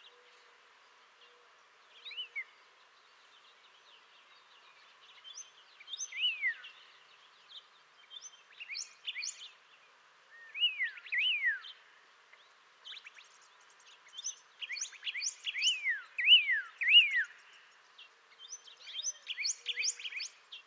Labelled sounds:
Pyrrhuloxia (Cardinalis sinuatus)
- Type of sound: song